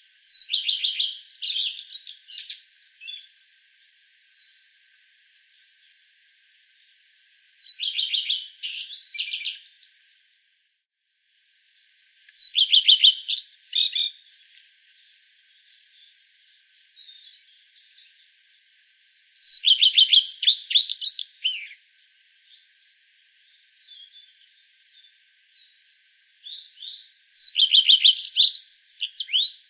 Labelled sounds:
Common Redstart (Phoenicurus phoenicurus)
- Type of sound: song